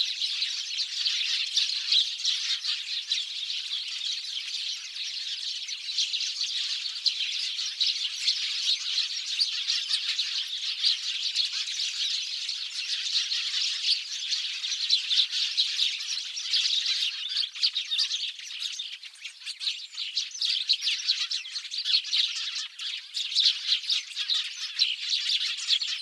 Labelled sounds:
Eurasian Tree Sparrow (Passer montanus)
- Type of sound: song